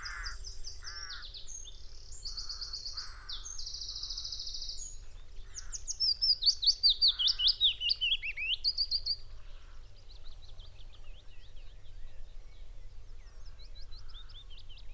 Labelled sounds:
Willow Warbler (Phylloscopus trochilus)
- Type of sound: song